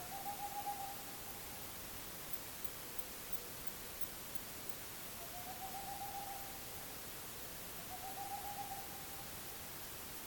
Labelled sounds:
Boreal Owl (Aegolius funereus)